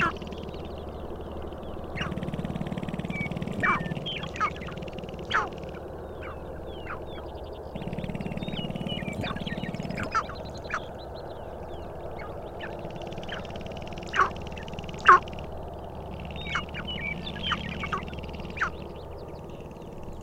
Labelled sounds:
Sharp-tailed Grouse (Tympanuchus phasianellus)